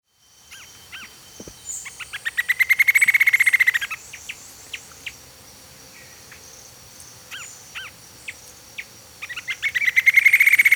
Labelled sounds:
Bahia Antwren (Herpsilochmus pileatus)
- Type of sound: song
- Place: Uruçuca, Uruçuca, Bahia, Brazil
- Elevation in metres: 150
- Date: 2021-01-22 08:00